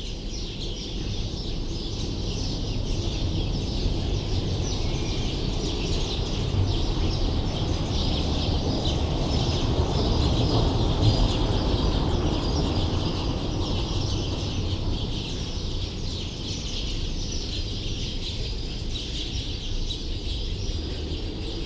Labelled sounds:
House Sparrow (Passer domesticus)
- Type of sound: song